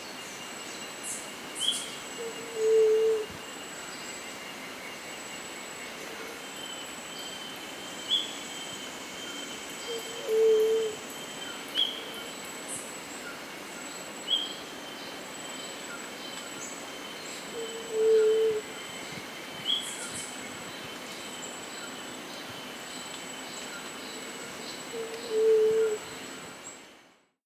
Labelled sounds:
White-tipped Dove (Leptotila verreauxi)
- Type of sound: song